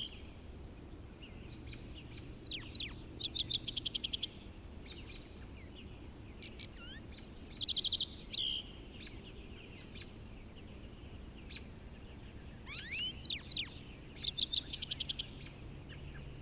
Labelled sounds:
Lark Sparrow (Chondestes grammacus)
- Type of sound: song